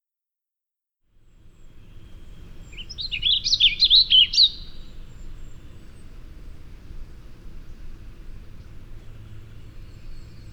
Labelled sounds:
Warbling Vireo (Vireo gilvus)
- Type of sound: song
- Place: Fraser-Fort George F (near Prince George), Fraser-Fort George, British Columbia, Canada
- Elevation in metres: 700
- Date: 2018-05-20 14:30